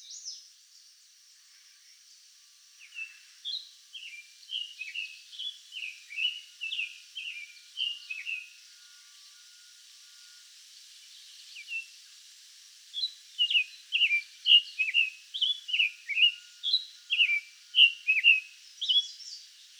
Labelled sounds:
Summer Tanager (Piranga rubra)
- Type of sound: song